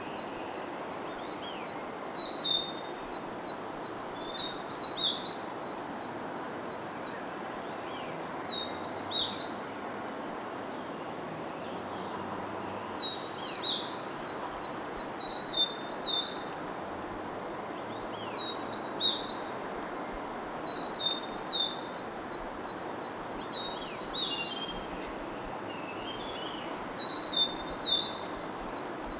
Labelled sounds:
Taiwan Vivid Niltava (Niltava vivida)
- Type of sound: song